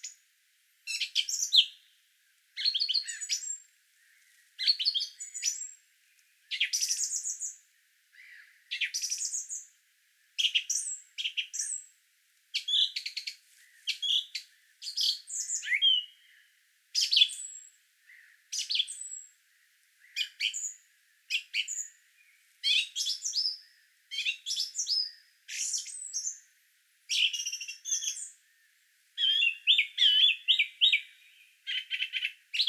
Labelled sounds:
Song Thrush (Turdus philomelos)
- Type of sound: song